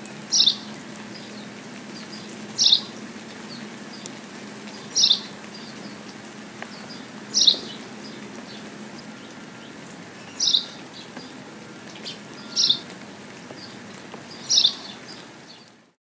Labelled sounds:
House Sparrow (Passer domesticus)
- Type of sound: call